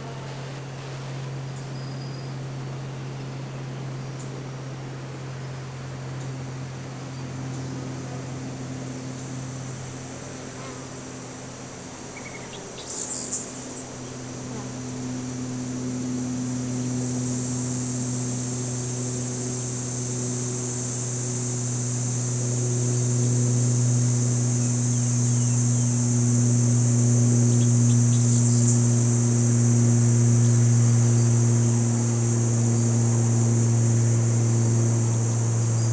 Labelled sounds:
Black-faced Grassquit (Melanospiza bicolor)
- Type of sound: song